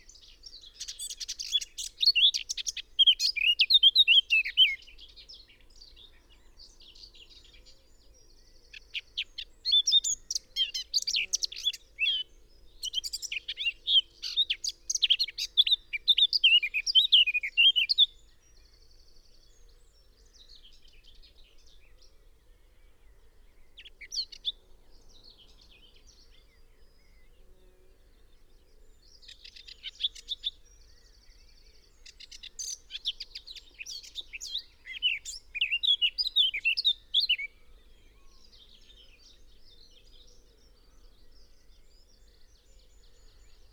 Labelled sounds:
Eurasian Blackcap (Sylvia atricapilla)
- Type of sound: song